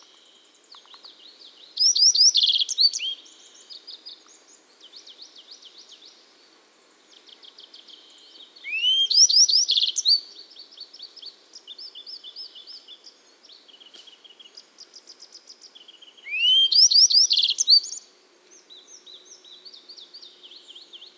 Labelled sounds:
Yellow-browed Bunting (Emberiza chrysophrys)
- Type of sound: song
- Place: Slyudyansky District, Irkutskaya oblast, Russian Federation
- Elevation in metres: 500
- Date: 2019-06-26 05:00